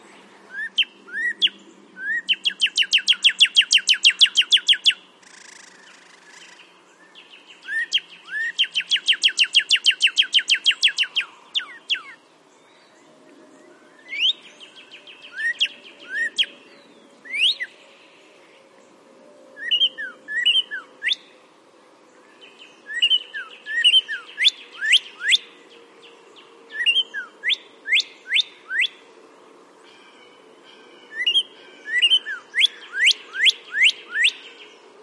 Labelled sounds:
Northern Cardinal (Cardinalis cardinalis)
- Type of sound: song
- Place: Tanglewood Lane, Cincinnati, Ohio, United States
- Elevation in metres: 260
- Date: 2007-03-18 11:20
- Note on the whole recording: Filtering: Bass roll-off from about 600 Hz Habitat: Suburban yard; lawn, trees Behavior: Adult (season, plumage) male (plumage). Song from 12 m. high perch on partially wooded hillside. Two other birds in the area sang similar song types and appear in background of this recoding. Individuals at this location generally have a repertoire of 9-11 song types and most or all of these are shared with with other NoCa in the area